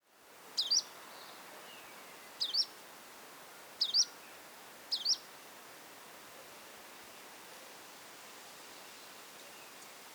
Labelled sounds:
Hume's Leaf Warbler (Phylloscopus humei)
- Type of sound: call
- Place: Cordes-sur-Ciel, Tarn, Occitanie, France
- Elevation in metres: 220
- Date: 2017-02-13 08:10